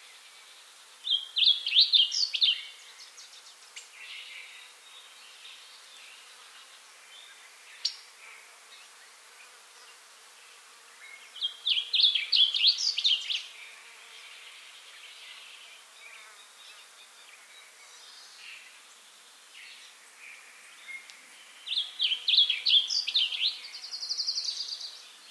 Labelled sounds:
Blue Grosbeak (Passerina caerulea)